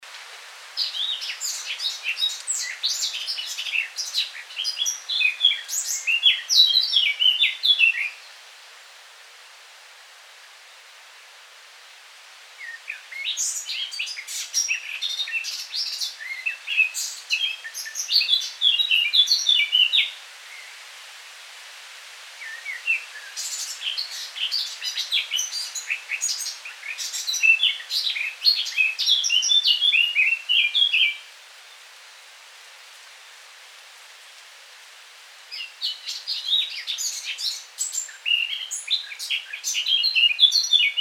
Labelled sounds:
Eurasian Blackcap (Sylvia atricapilla)
- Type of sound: song
- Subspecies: atricapilla
- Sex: male
- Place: Upper Lodge Wood, Stanmer Park, Brighton, United Kingdom
- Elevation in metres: 170
- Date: 2020-05-28 07:51